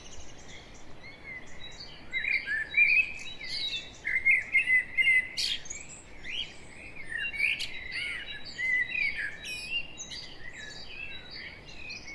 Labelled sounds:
Common Blackbird (Turdus merula)
- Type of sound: song